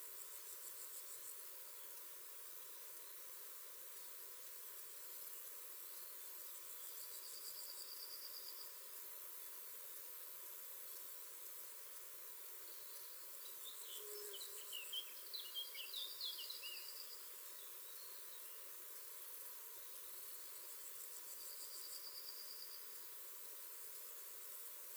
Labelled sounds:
Eurasian Blackcap (Sylvia atricapilla)
- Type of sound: song